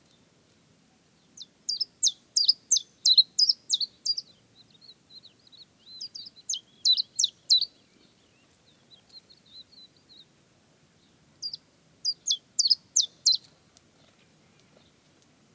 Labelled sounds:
Common Chiffchaff (Phylloscopus collybita)
- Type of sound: song
- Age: adult
- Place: Baix Ebre (near Riumar), Tarragona, Catalunya, Spain
- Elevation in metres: 0
- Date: 2024-02-18 11:00